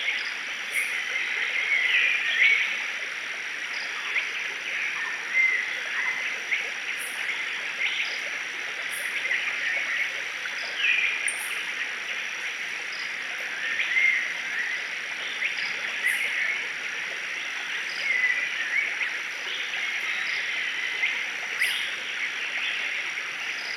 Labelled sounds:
Abbott's Babbler (Malacocincla abbotti)
- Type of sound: song